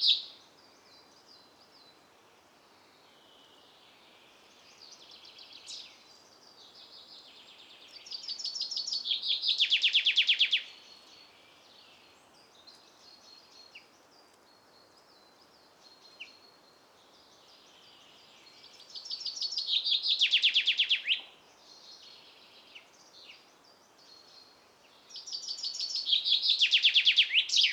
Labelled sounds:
Common Chaffinch (Fringilla coelebs)